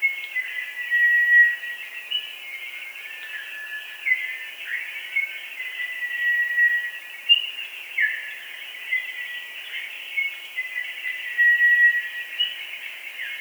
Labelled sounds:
Brown Illadopsis (Illadopsis fulvescens)
- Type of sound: song